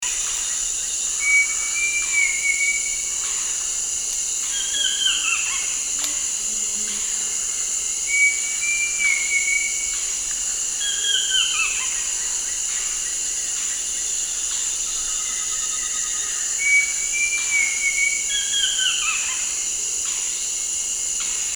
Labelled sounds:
Pavonine Cuckoo (Dromococcyx pavoninus)
- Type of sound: song
- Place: Bella Flor, Nicolas Suarez, Pando Department, Bolivia
- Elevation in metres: 220
- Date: 2019-08-29 18:24